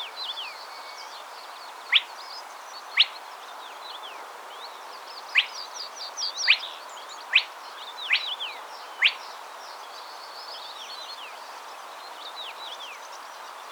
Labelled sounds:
Spotted Crake (Porzana porzana)
- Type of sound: song